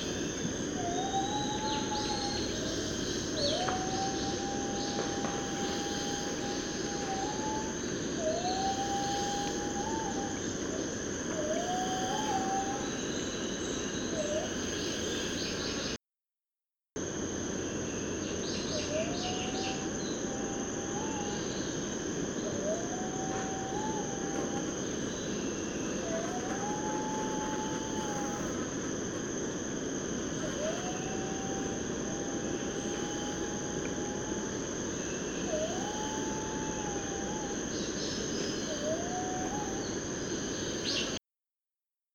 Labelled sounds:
Taiwan Green Pigeon (Treron formosae)
- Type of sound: song